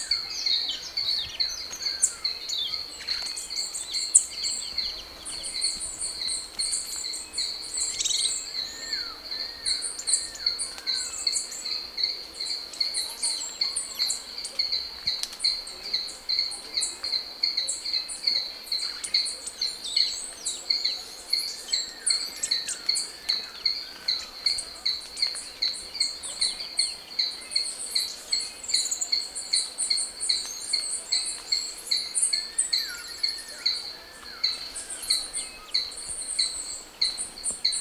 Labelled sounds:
Forest Fody (Foudia omissa)
- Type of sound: call, song
- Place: Ranomafana National Park, Fianarantsoa, Madagascar
- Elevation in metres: 1100
- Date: 2013-12-21 13:00